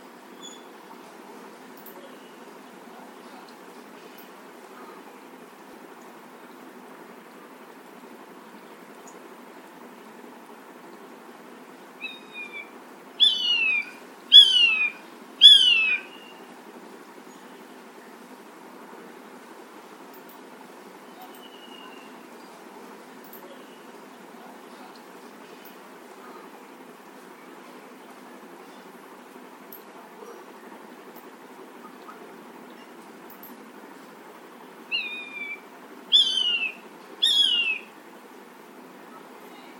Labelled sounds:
Shikra (Accipiter badius)